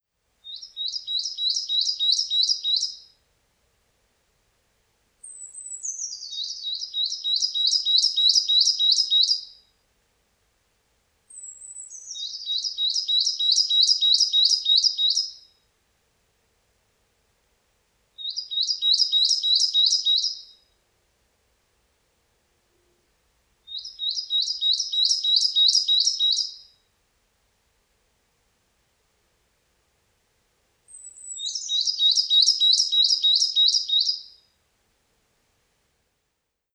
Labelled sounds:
Coal Tit (Periparus ater)
- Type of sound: song
- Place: Bådahällan, Umeå Municipality, Västerbotten County, Sweden
- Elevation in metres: 0
- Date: 2023-02-03 08:00